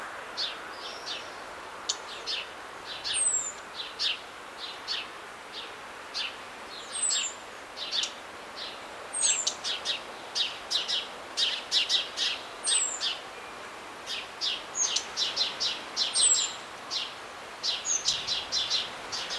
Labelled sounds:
Mediterranean Flycatcher (Muscicapa tyrrhenica)
- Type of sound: call
- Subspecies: tyrrhenica
- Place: Algajola, Haute-Corse, Corse, France
- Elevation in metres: 20
- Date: 2023-07-03 14:40